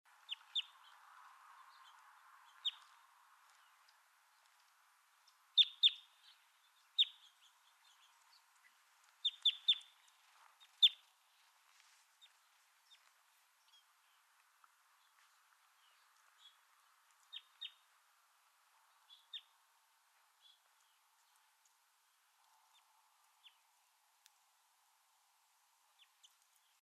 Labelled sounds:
Red Crossbill (Loxia curvirostra)
- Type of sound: flight call
- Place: Portal, Arizona, United States
- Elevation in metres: 1400
- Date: 2017-11-09 09:00
- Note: perched, then in flight, then perched again, all sounding pretty much the same, a male with a very long, large bill; feeding in Afghan/Mondell Pines at Jasper-Moisan yard; have been around for a few days, by us yesterday in our yard, but no recording; some intervals shortened for cosmetic purposes